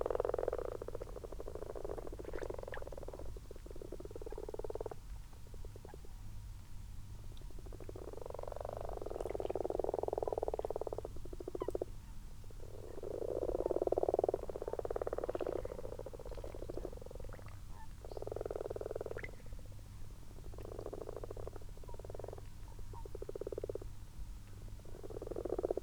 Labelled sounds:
Common Frog (Rana temporaria)
- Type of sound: advertisement call